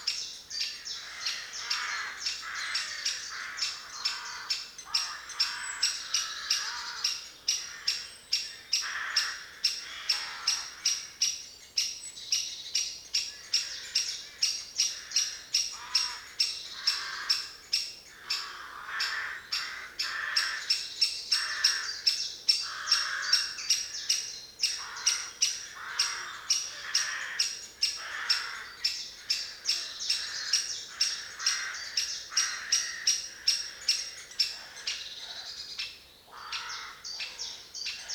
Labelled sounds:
Great Spotted Woodpecker (Dendrocopos major)